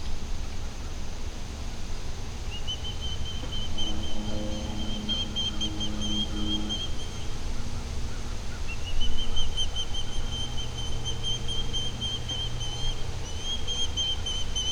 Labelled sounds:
Western Osprey (Pandion haliaetus)
- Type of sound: call